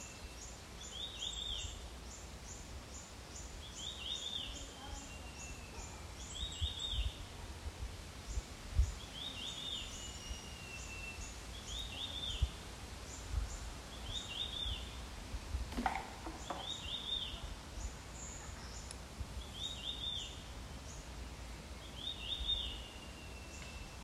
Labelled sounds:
Red-tailed Minla (Minla ignotincta)
- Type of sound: song
- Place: Laifengshan National Forest Park, Tengchong, Yunnan, China
- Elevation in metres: 1800
- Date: 2022-05-22 16:19